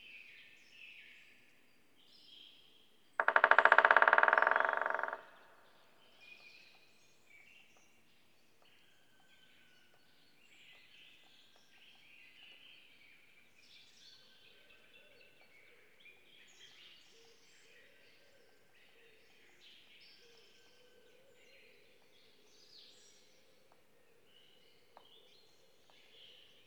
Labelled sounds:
White-backed Woodpecker (Dendrocopos leucotos)
- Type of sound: drumming